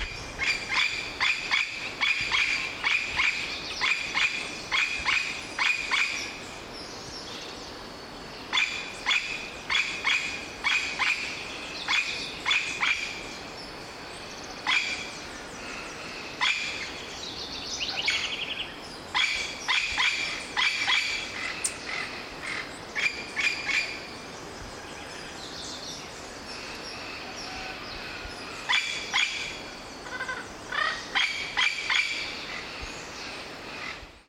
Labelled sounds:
Orange-winged Amazon (Amazona amazonica)
- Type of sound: call